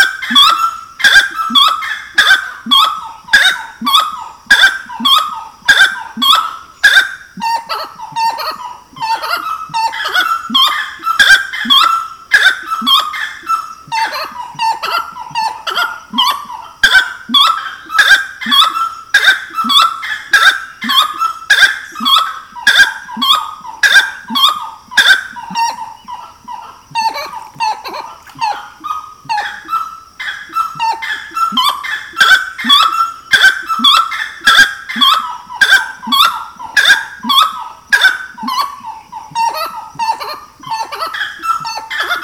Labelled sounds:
Grey-cowled Wood Rail (Aramides cajaneus)
- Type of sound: song